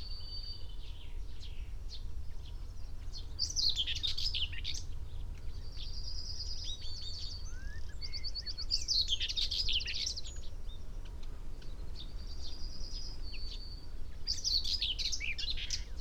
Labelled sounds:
Common Whitethroat (Curruca communis)
- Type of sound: song